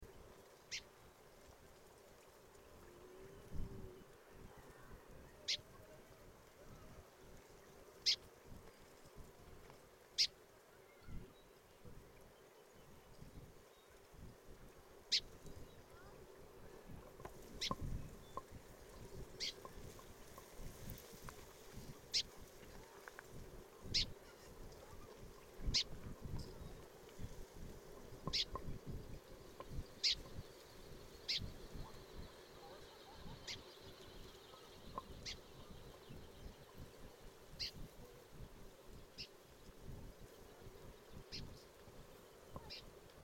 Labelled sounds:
Black-polled Yellowthroat (Geothlypis speciosa)
- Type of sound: call
- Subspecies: speciosa
- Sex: male
- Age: adult
- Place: Localidad Ciénegas del Lerma, Texcalyacac, Mexico
- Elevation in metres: 2600
- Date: 2021-10-10 18:00